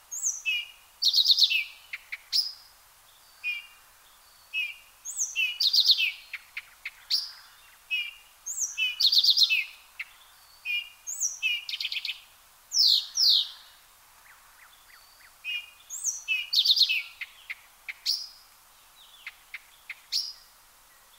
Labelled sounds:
Blyth's Reed Warbler (Acrocephalus dumetorum)